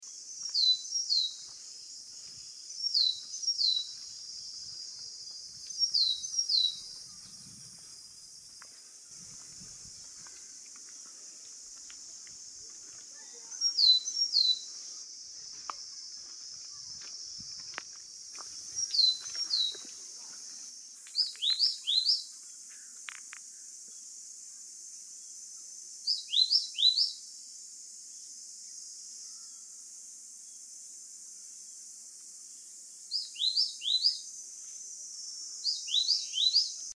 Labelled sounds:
Yellow-bellied Tit (Pardaliparus venustulus)
- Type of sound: song
- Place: Baiwangshan, Haidian, Beijing, China
- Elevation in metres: 150
- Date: 2022-07-02 09:00